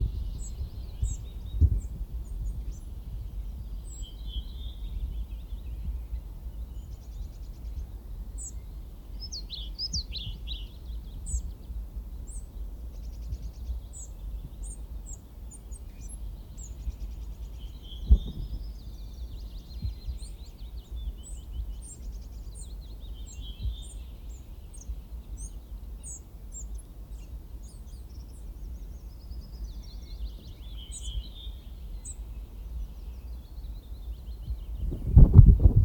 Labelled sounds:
Spotted Flycatcher (Muscicapa striata)
- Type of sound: song
- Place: Kismul, Bergen, Vestland, Norway
- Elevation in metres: 60
- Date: 2022-05-16 09:00